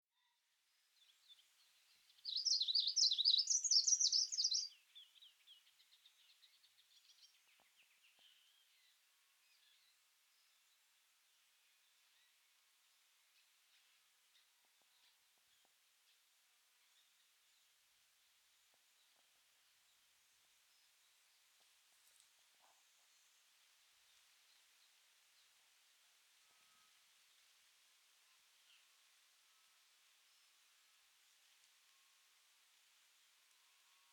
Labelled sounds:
Two-barred Warbler (Phylloscopus plumbeitarsus)
- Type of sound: song
- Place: Muraviovka Park, Russian Federation
- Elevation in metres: 120
- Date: 2016-05-31 10:30